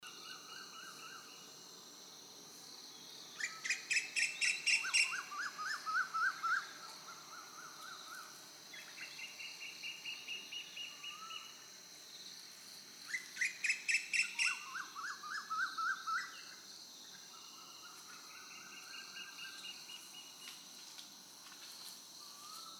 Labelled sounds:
Asian Koel (Eudynamys scolopaceus)
- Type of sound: song
- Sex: female, male
- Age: adult
- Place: Hemen, Huangqiang, Haifeng, Shan Wei Shi, Guangdong Province, China
- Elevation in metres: 20
- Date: 2010-03-30 05:49